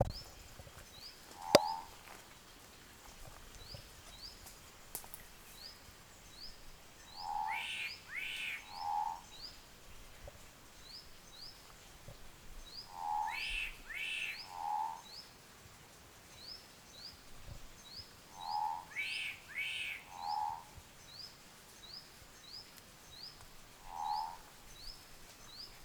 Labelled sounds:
Tropical Boubou (Laniarius major)
- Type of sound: duet, song
- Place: Iringa, Iringa, Tanzania
- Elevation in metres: 1100
- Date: 2012-07-24 09:00